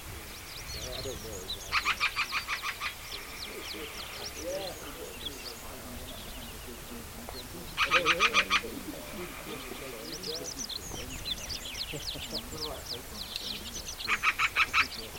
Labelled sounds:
Black-rumped Magpie (Pica bottanensis)
- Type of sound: call